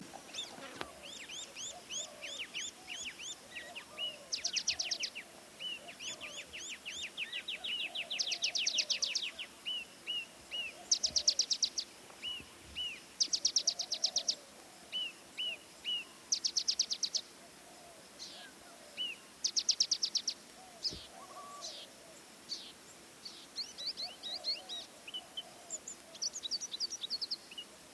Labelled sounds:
Horsfield's Bush Lark (Mirafra javanica)
- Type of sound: imitation, song, song(plus mimicry)
- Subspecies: timorensis
- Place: Daudere, Lautem, East Timor
- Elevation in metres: 5
- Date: 2006-04-23 08:00